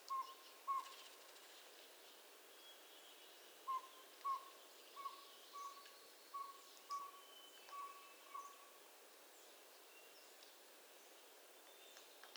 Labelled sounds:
Mountain Pygmy Owl (Glaucidium gnoma)
- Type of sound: call